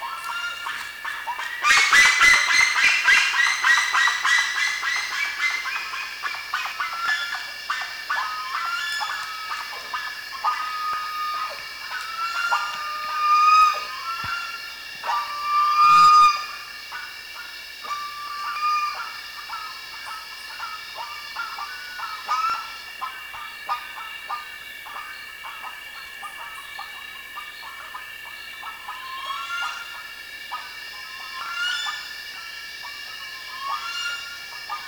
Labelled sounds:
Cauca Guan (Penelope perspicax)